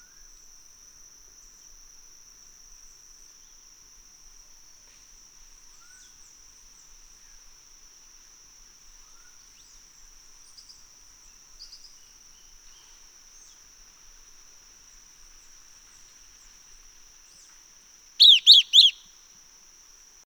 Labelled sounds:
Red-billed Tyrannulet (Zimmerius cinereicapilla)
- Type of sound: call